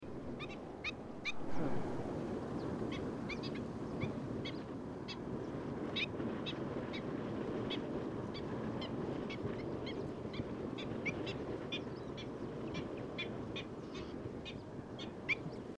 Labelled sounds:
Black-winged Stilt (Himantopus himantopus)
- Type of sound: call
- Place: Yanbu Al Bahr, Al Madinah Province, Saudi Arabia
- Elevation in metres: 20
- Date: 2018-08-16 17:00